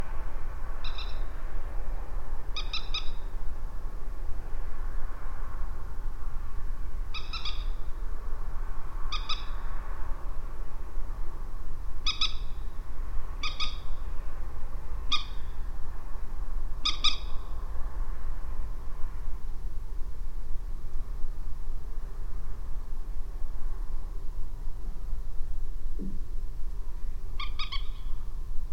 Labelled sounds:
Common Moorhen (Gallinula chloropus)
- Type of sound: nocturnal flight call
- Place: Rosslare Harbour, Wexford, County Wexford, Ireland
- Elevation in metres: 20
- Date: 2022-06-07 01:30